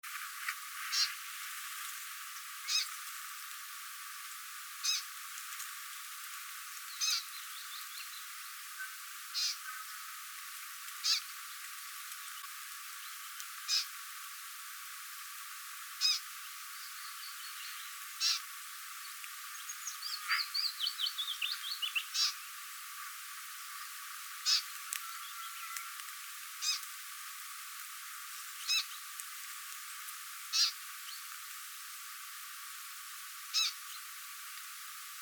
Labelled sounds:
Icterine Warbler (Hippolais icterina)
- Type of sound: call, autumn
- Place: Novocheboksarsk, gorod Novocheboksarsk, Chuvashia, Russian Federation
- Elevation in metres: 80
- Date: 2014-08-02 09:00